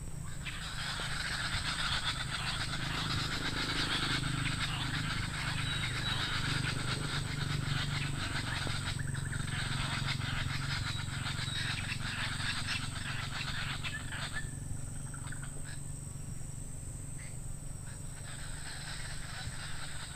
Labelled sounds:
Capuchin Babbler (Turdoides atripennis)
- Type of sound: cris
- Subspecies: atripennis
- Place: Auberge du lac de Koba, Guinea
- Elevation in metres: 0
- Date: 2022-11-13 09:00
- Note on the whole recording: At least 10 birds in degraded littoral forest